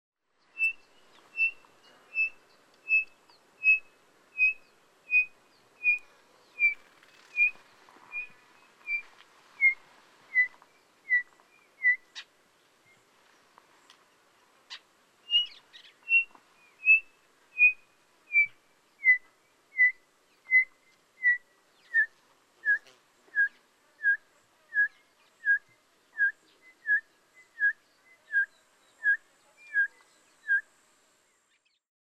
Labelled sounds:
Pririt Batis (Batis pririt)
- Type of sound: song
- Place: Bushberg Guestfarm, Namibia
- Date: 2016-11-12 16:00